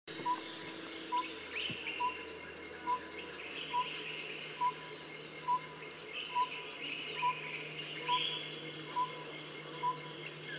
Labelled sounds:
Red-rumped Tinkerbird (Pogoniulus atroflavus)
- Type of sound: song
- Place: Kakum NP, Ghana
- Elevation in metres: 210
- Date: 2016-01-14 10:08